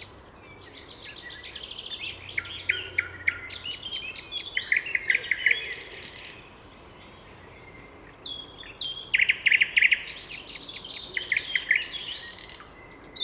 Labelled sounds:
Thrush Nightingale (Luscinia luscinia)
- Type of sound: song